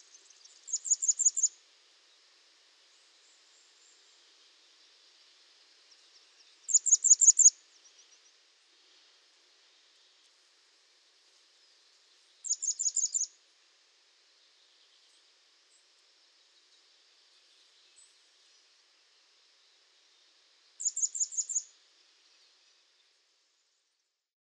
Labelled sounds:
Grey Wagtail (Motacilla cinerea)
- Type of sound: song